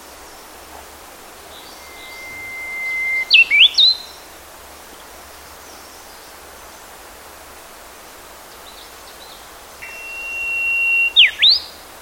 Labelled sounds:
Brown-flanked Bush Warbler (Horornis fortipes)
- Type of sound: song
- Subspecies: davidianus
- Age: adult
- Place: Longcanggou, Yingjing, Sichuan, China
- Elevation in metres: 1800
- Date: 2016-06-09 09:00